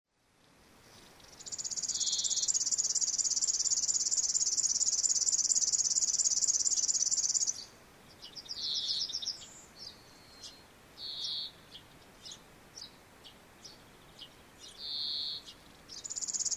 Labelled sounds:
River Warbler (Locustella fluviatilis)
- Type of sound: song
- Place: Hågadalen, Uppsala, Uppland, Sweden
- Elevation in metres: 50
- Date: 2012-05-30 19:30
- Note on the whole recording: Different bird than on XC108495 and XC108496